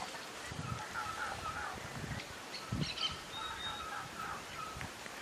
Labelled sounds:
Red-throated Caracara (Ibycter americanus)
- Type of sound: call
- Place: Santa Rita do Novo Destino, Goiás, Chácara Jayrson, Brazil
- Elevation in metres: 500
- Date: 2022-07-29 7:27